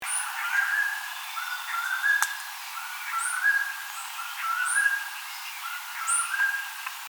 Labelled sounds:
Black-fronted Wood Quail (Odontophorus atrifrons)
- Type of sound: song
- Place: RNA Hormiguero de Torcoroma, Ocaña, Norte de Santander, Colombia
- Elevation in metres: 1700
- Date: 2008-08-03 07:00
- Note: very distant birds; recording heavily amplified